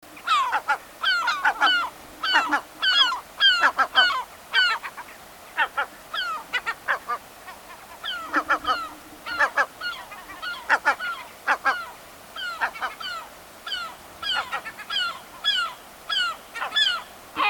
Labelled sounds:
Great Black-backed Gull (Larus marinus)
- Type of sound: call
- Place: Purbeck, Dorset, England, United Kingdom
- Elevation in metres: 150
- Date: 2001-06-18
- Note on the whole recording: Same birds as XC24944